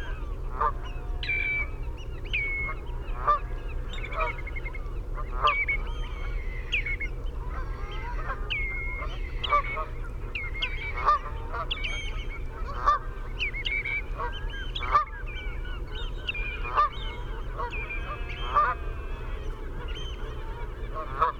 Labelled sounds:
Canada Goose (Branta canadensis)
- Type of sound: call